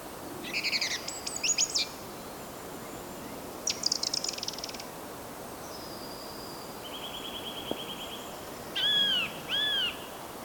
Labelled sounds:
Song Thrush (Turdus philomelos)
- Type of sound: song